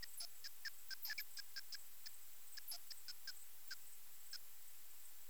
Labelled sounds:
Little Free-tailed Bat (Mops pumilus)
- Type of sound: song
- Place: Illeret (near Ileret), North Horr, Marsabit County, Kenya
- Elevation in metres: 440
- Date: 2017-04-06